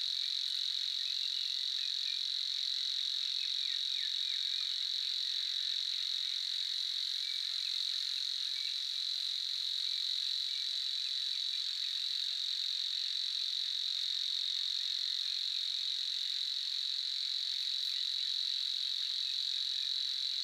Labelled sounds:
Savi's Warbler (Locustella luscinioides)
- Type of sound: song